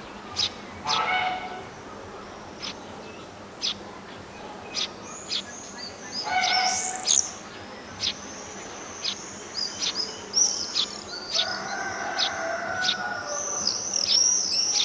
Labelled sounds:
Common Swift (Apus apus)
- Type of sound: flight call